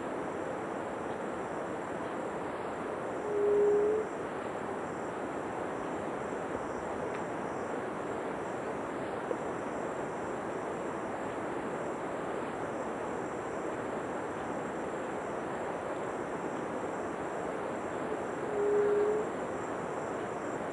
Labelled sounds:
White-tipped Dove (Leptotila verreauxi)
- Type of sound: song